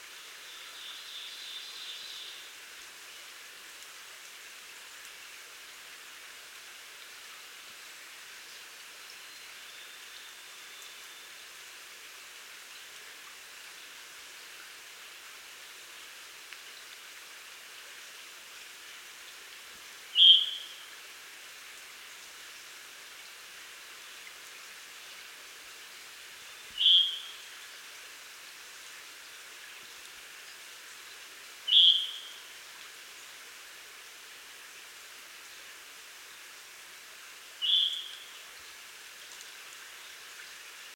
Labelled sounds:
Veery (Catharus fuscescens)
- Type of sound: call